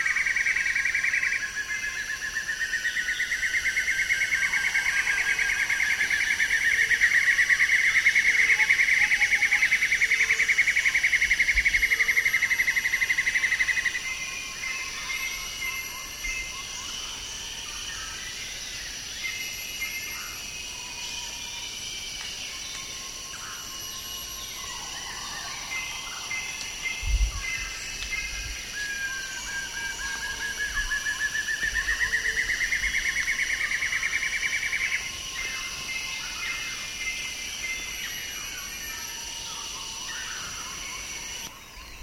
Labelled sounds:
Black-and-yellow Broadbill (Eurylaimus ochromalus)
- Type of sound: song